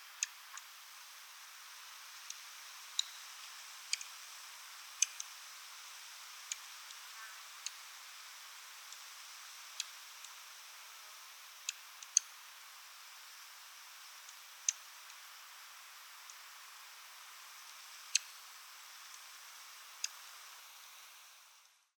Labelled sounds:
Dark-eyed Junco (Junco hyemalis)